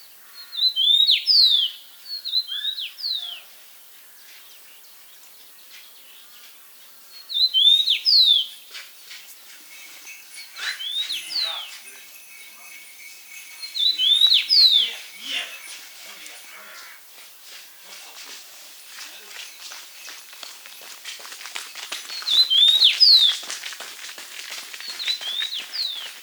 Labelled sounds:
Common Rosefinch (Carpodacus erythrinus)
- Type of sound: song